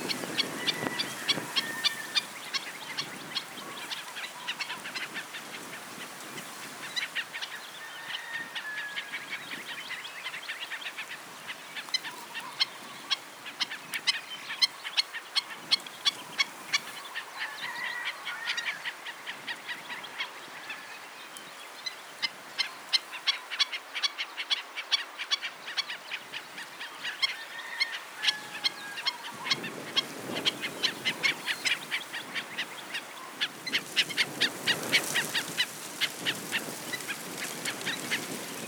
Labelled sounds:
Black-necked Stilt (Himantopus mexicanus)
- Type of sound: call